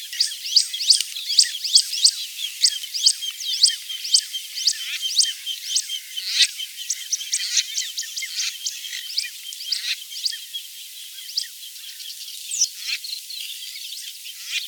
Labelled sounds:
Common Shelduck (Tadorna tadorna)
- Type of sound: flight call
- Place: Vauvert, Gard, Occitanie, France
- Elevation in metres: 0
- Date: 2017-03-08 06:30